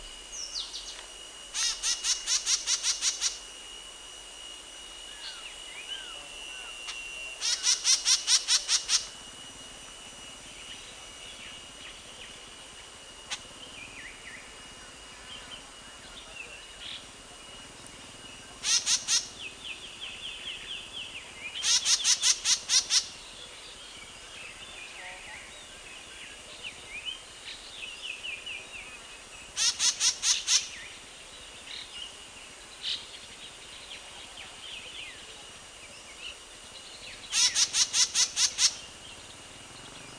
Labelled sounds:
Ashy Woodswallow (Artamus fuscus)
- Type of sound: call
- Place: Chiang Saen Lake, Thailand
- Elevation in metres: 380
- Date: 2016-07-11 13:57